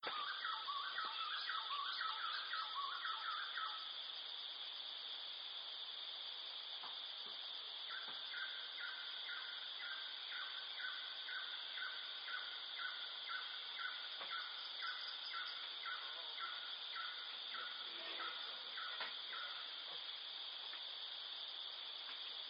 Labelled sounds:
Chestnut Wood Quail (Odontophorus hyperythrus)
- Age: adult
- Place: Mistrató, Risaralda, Reserva el Sutu, Colombia
- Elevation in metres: 1600
- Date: 2021-04-05 06:30